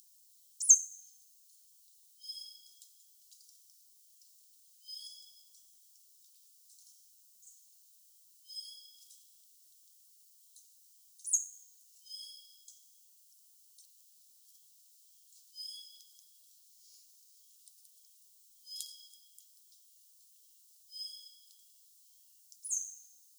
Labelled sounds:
Red Warbler (Cardellina rubra)
- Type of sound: call
- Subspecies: rubra
- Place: San Pablo Etla, San Pablo Etla, Oaxaca, Mexico
- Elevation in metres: 2300
- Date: 2023-07-01 09:43